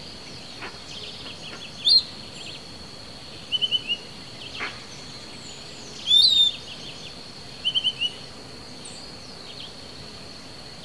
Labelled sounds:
Piratic Flycatcher (Legatus leucophaius)
- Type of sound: song